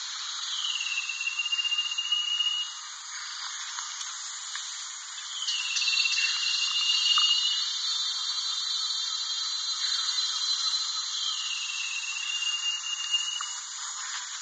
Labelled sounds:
Trilling Gnatwren (Ramphocaenus melanurus)
- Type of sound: song
- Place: Cristalino Jungle Lodge, MT, Brazil
- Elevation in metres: 260
- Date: 2017-08-11 08:30
- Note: Tone descends at the beginning of song which I haven't heard in other recordings of this species